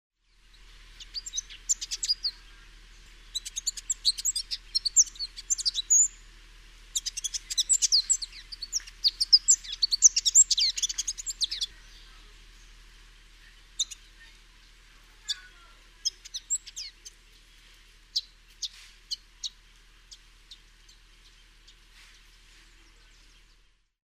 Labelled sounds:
Reichenbach's Sunbird (Anabathmis reichenbachii)